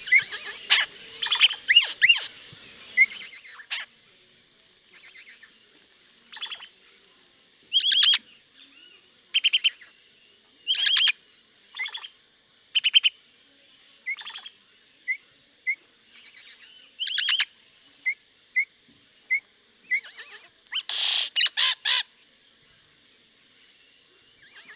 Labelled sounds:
Yellow-rumped Cacique (Cacicus cela)